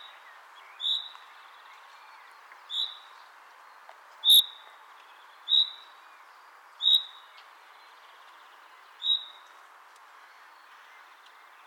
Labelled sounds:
Common Chaffinch (Fringilla coelebs)